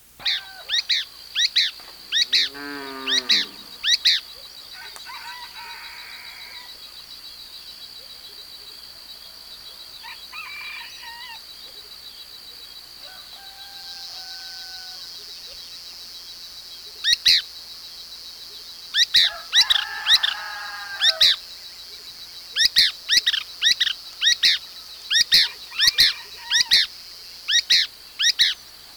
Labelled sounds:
Pale-breasted Spinetail (Synallaxis albescens)
- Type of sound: song